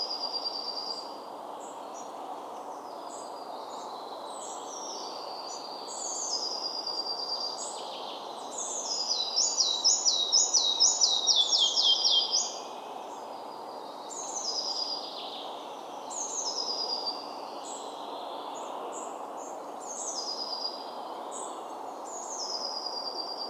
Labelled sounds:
Red-breasted Flycatcher (Ficedula parva)
- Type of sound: song